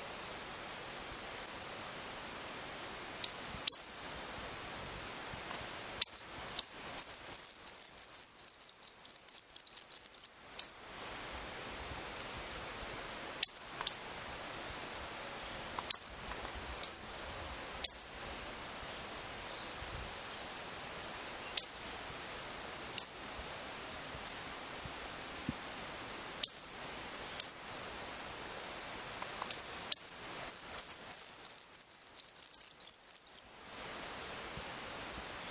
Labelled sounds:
White-rimmed Warbler (Myiothlypis leucoblephara)